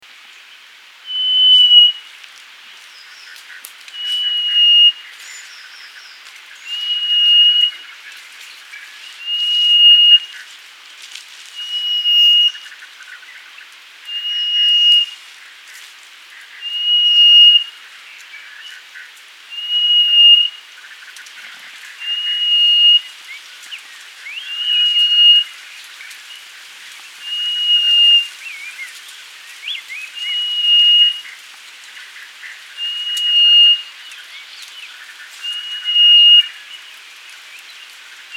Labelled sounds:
Winifred's Warbler (Scepomycter winifredae)
- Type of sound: call
- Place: Uluguru Mts, nr Bunduki, Morogoro Region, Tanzania
- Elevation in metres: 1450
- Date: 2017-10-14 09:32